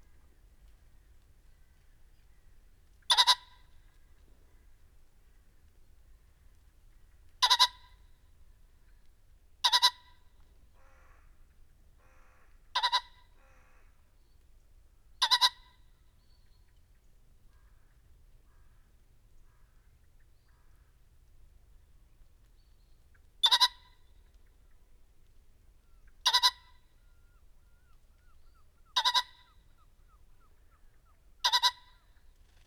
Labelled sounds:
Common Pheasant (Phasianus colchicus)
- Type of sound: call